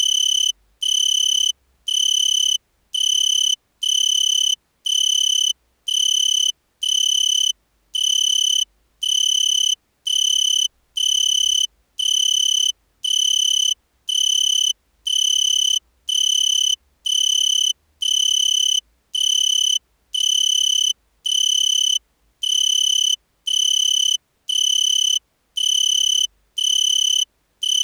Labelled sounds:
Tree Cricket (Oecanthus pellucens)
- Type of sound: calling song